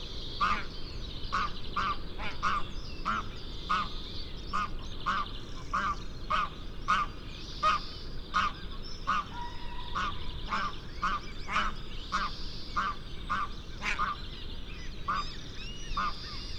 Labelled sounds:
Greylag Goose (Anser anser)
- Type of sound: call